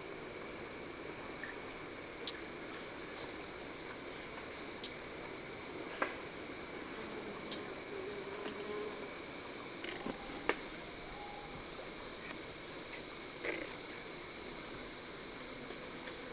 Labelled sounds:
Invisible Rail (Habroptila wallacii)
- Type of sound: song